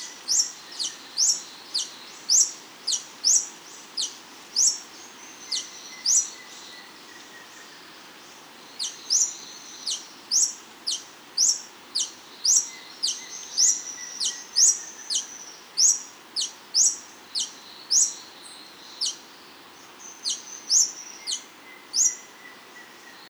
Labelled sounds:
Scale-throated Hermit (Phaethornis eurynome)
- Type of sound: song